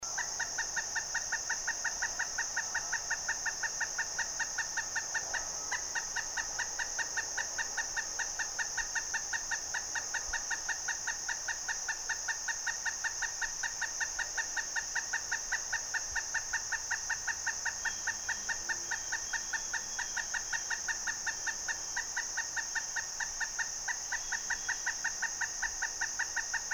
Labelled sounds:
Pileated Woodpecker (Dryocopus pileatus)
- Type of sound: call
- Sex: female
- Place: Huntingdon Valley, PA, United States
- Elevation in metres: 50
- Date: 2018-09-07 07:15